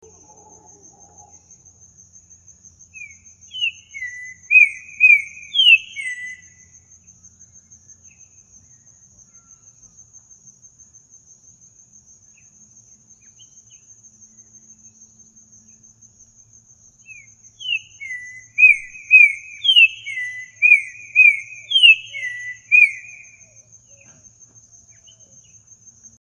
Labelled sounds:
Spot-breasted Oriole (Icterus pectoralis)
- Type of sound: song
- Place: La Ensenada, Costa Rica
- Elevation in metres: 5
- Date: 2006-07-01 05:44